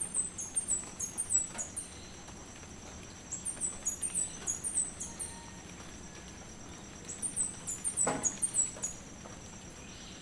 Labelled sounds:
Orange-billed Sparrow (Arremon aurantiirostris)
- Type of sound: song